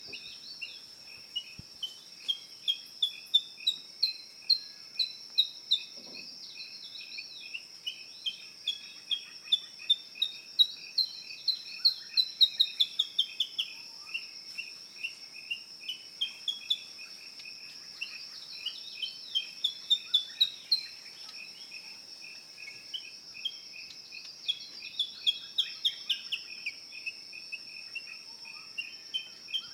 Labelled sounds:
Olive Sunbird (Cyanomitra olivacea)
- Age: adult
- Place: Djomo, Bayanga, Sangha-Mbare, Central African Republic
- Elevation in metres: 380
- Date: 2021-01-15 06:30